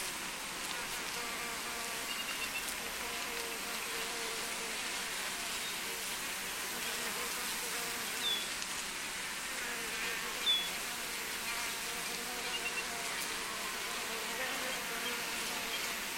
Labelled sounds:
Corsican Finch (Carduelis corsicana)
- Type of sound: call